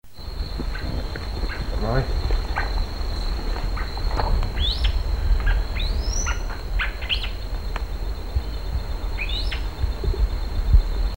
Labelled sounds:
Chestnut-capped Piha (Lipaugus weberi)
- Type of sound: song
- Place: Reserva La Serrana (Vereda La Serrana), Anori, Antioquia, Colombia
- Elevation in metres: 1800
- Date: 2000-06-05 16:00